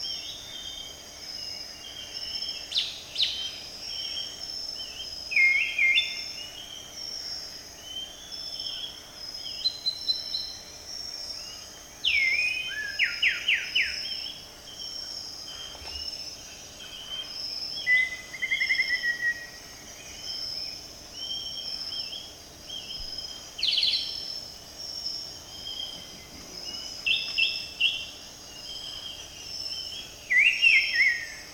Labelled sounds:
Lawrence's Thrush (Turdus lawrencii)